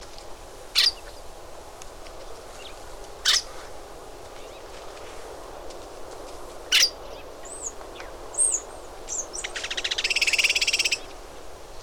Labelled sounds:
White-throated Towhee (Melozone albicollis)
- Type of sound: call
- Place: Monte Alban, Oaxaca, Mexico
- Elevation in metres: 1500
- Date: 2001-03-13 07:30
- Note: ID certainty 100%. (Archiv. tape 122 side A track 15 seq. A)